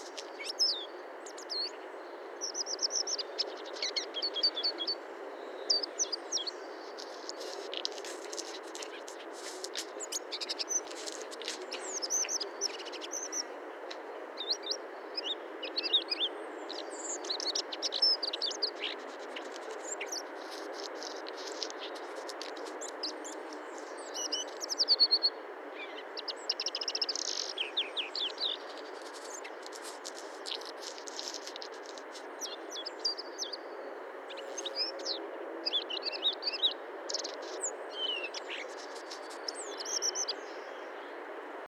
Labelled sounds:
Black Redstart (Phoenicurus ochruros)